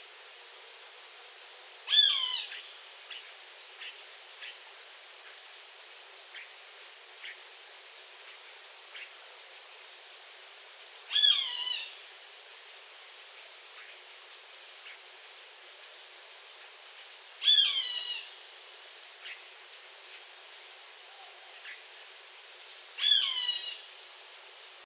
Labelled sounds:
Roadside Hawk (Rupornis magnirostris)
- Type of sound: call